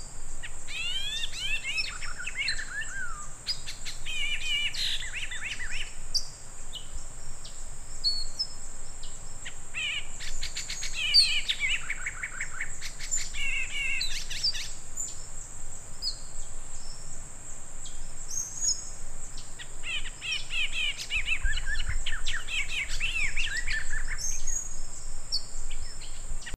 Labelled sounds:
Sulawesi Myna (Basilornis celebensis)
- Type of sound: call